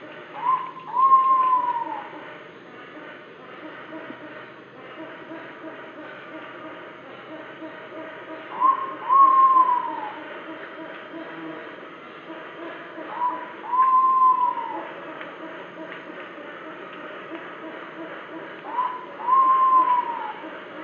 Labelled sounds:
Ivory-breasted Pitta (Pitta maxima)
- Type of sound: song
- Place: Foli, Halmahera, Indonesia
- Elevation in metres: 120
- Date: 2017-07-06 07:30